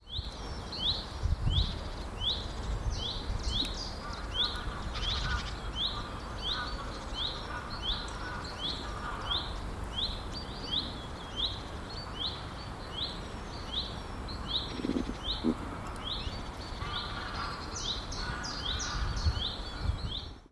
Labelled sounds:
Common Redstart (Phoenicurus phoenicurus)
- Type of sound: call
- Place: Berlin, Berlin, Germany
- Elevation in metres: 70
- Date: 2010-04-09 00:00